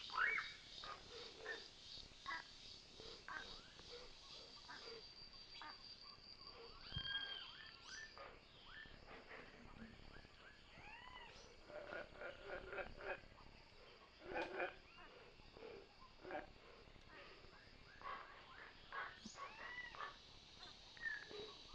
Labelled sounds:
Hoatzin (Opisthocomus hoazin)
- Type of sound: call